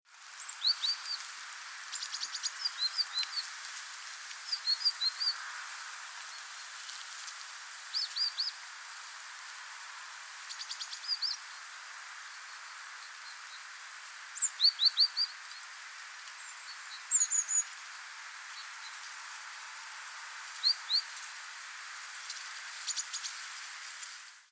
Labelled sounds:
Great Tit (Parus major)
- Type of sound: call
- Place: Eriskircher Ried Friedrichshafen, Germany
- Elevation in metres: 400
- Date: 2012-12-01 10:30
- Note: migration call of a northern bird, invasion 2012, record filtered